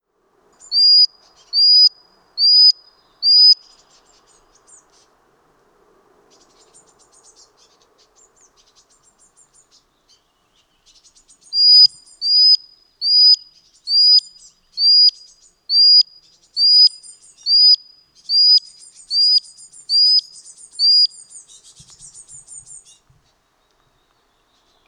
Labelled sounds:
Common Sandpiper (Actitis hypoleucos)
- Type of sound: alarm call, flight call
- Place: Norra Långsbo, Delsbo, Hälsingland, Sweden
- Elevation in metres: 40
- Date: 2020-07-07 20:20
- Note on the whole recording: Recorded: General observations: Stony shoreline along a oligotrophic lake. Sandpiper sitting on a stone next to the water, flying off later on in the recording. Other distinguishable species: Sound classification and rendering: Svensson, Mullarney and Zetterström, 2009, Collins Bird Guide, Second Edition, HarperCollinsPublishers Recording equipment: Dodotronic Hi-sound Stereo AOL Parabolic Microphone, Olympus LS-P4 Recorder